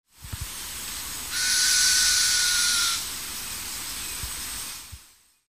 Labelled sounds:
Yellow-throated Woodpecker (Piculus flavigula)
- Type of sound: song
- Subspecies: magnus
- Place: Cristalino Jungle Lodge, MT, Brazil
- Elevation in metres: 250
- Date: 2006-06-23